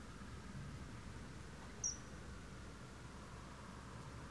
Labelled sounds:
Common Kingfisher (Alcedo atthis)
- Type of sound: nocturnal flight call
- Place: Ballyvoge, Cork, County Cork, Ireland
- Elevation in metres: 20
- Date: 2022-08-27 01:51